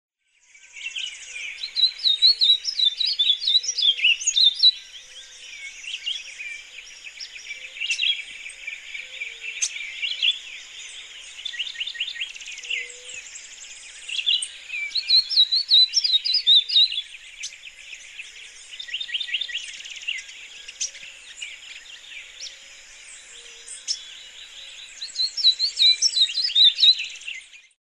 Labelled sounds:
Ultramarine Grosbeak (Cyanoloxia brissonii)
- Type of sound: song
- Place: Canoabo area, Carabobo, Venezuela
- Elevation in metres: 200
- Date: 1997-07-06 07:00
- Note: ID certainty 100%. (Archiv. tape 61 side A track 15 seq. A)